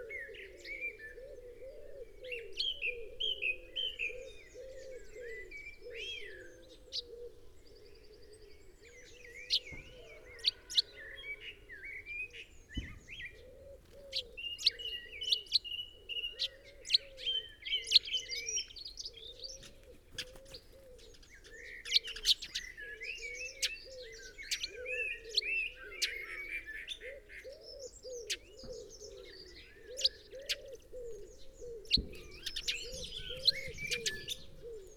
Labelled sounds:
Eurasian Tree Sparrow (Passer montanus)
- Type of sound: call